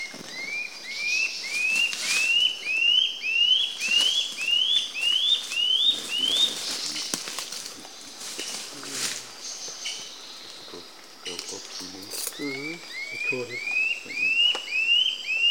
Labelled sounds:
Common Scale-backed Antbird (Willisornis poecilinotus)
- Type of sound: song
- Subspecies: griseiventris
- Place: Igarapé Marmelo, Machadinho d'Oeste, Rondônia, Brazil
- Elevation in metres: 80
- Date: 2018-07-26 07:30